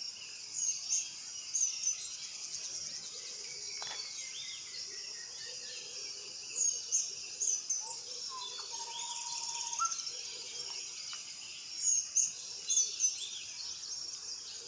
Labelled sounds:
Rufous-and-white Wren (Thryophilus rufalbus)
- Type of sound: song